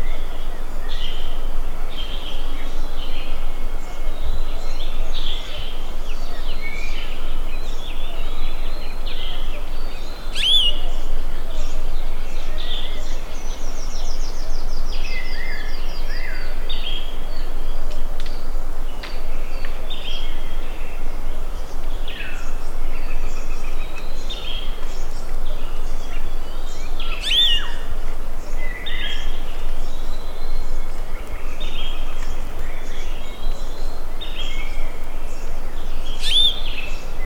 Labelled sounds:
Scarlet Finch (Carpodacus sipahi)
- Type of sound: call